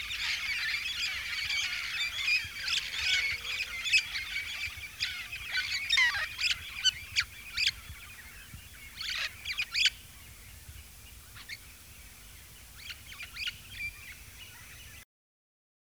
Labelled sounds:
Red-lored Amazon (Amazona autumnalis)
- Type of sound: call